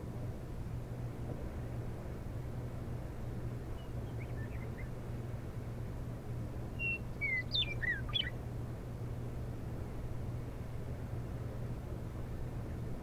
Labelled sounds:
Western Meadowlark (Sturnella neglecta)
- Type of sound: song